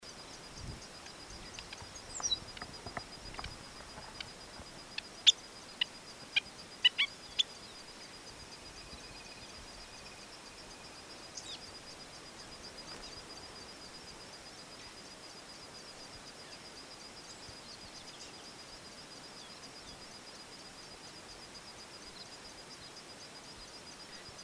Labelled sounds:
Warbling Doradito (Pseudocolopteryx flaviventris)
- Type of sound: song
- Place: Puente Barral (Arroyo Saladillo), Saladillo, provincia Buenos Aires, Argentina
- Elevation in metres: 45
- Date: 2010-01-31